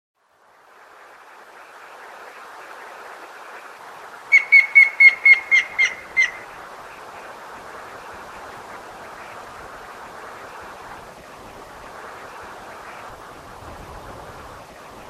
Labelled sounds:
Grey-headed Woodpecker (Picus canus)
- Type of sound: call
- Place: Galata, Dyulevo, Pazardzhik Province, Bulgaria
- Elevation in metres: 480
- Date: 2017-04-24 11:30